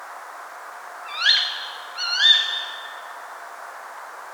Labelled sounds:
Tawny Owl (Strix aluco)
- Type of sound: flight call
- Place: Parc de Saint-Cloud (near Saint-Cloud), Hauts-de-Seine, Île-de-France, France
- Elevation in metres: 130
- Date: 2019-08-30 01:00